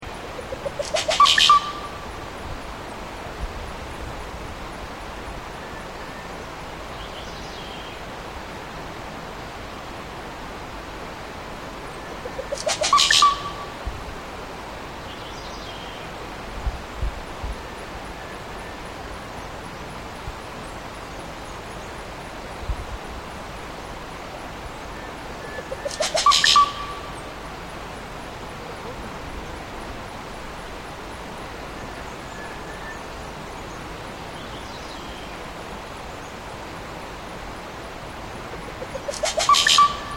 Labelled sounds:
Dusky-green Oropendola (Psarocolius atrovirens)
- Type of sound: song
- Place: Zongo Valley, La Paz, Bolivia
- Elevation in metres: 2000
- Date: 1997-10-12 9:04
- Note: At 2115 m